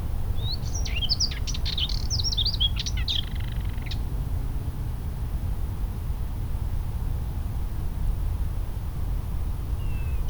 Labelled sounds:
Eastern Subalpine Warbler (Curruca cantillans)
- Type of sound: song